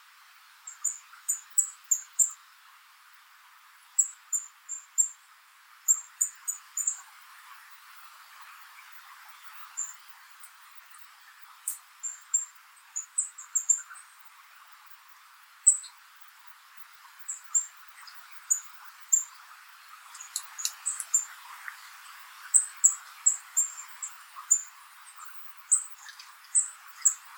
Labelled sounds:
Long-tailed Tit (Aegithalos caudatus)
- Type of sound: call